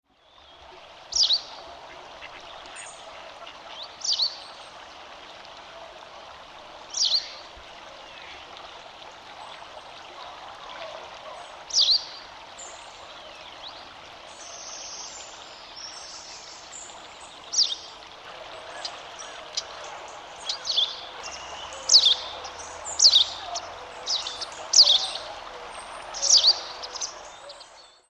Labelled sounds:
White Wagtail (Motacilla alba)
- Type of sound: territorial call
- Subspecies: alba
- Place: Sisalde, Ames, A Coruña, Galicia, Spain
- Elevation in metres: 30
- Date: 2022-11-01 08:30
- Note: Calling from the ground